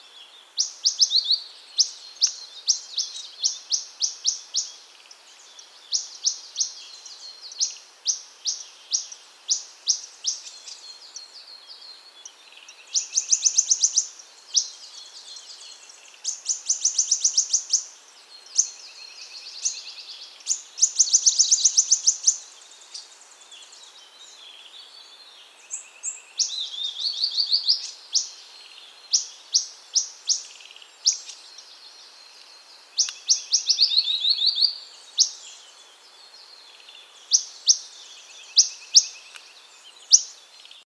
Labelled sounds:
Chinese Leaf Warbler (Phylloscopus yunnanensis)
- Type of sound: call